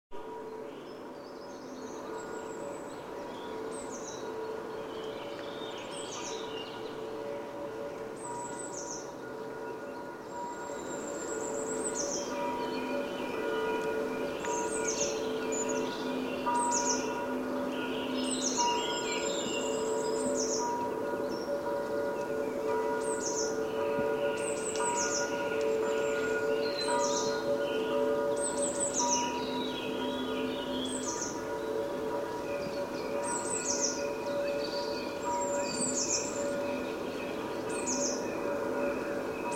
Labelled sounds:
Eurasian Blue Tit (Cyanistes caeruleus)
- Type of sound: call
- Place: Ternand, Rhône, Auvergne-Rhône-Alpes, France
- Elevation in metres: 650
- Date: 2019-04-13 07:30